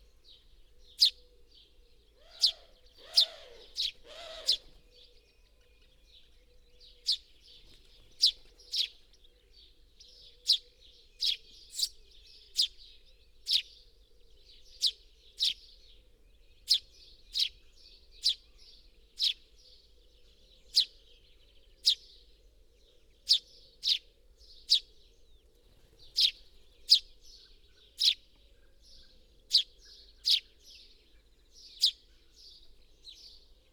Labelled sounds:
Eurasian Tree Sparrow (Passer montanus)
- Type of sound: call